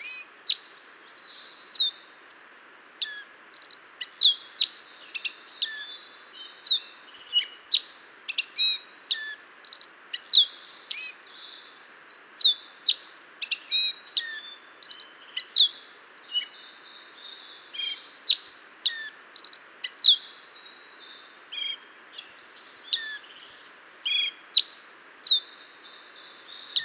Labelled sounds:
Black-faced Bunting (Emberiza spodocephala)
- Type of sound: song